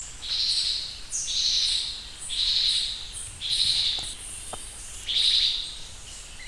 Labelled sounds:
Tyrannine Woodcreeper (Dendrocincla tyrannina)
- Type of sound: song
- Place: San Isidro lodge, Napo, Ecuador
- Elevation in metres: 1800
- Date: 2006-02-22 06:30
- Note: ID certainty 90%. (Archiv. tape 194 side B track 5 seq. B)